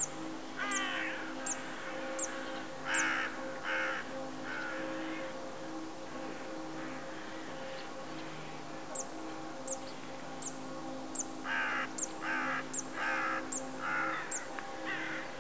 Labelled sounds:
Zitting Cisticola (Cisticola juncidis)
- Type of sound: song